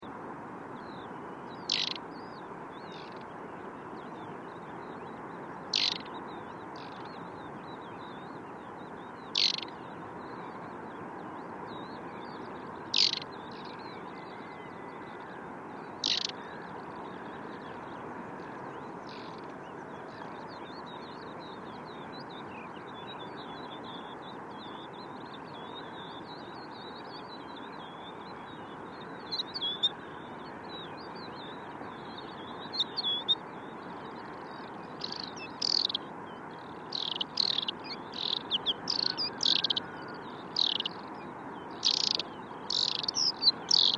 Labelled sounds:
Mediterranean Short-toed Lark (Alaudala rufescens)
- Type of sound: call, dawn song, song
- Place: La Tancada, Delta de l'Ebre, Catalunya, Spain
- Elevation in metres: 0
- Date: 2021-03-28 07:30